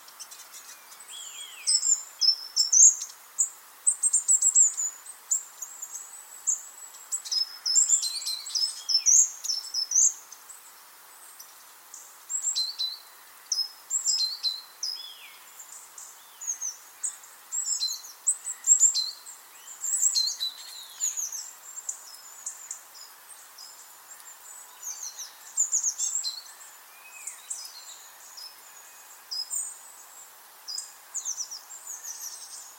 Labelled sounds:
Great Tit (Parus major)
- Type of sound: call